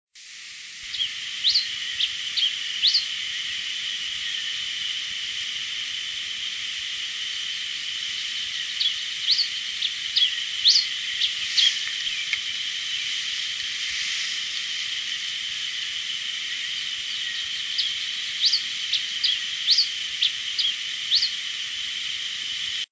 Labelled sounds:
Red Pileated Finch (Coryphospingus cucullatus)
- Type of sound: song
- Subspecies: rubescens
- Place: Moconá, Misiones, Argentina
- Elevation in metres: 190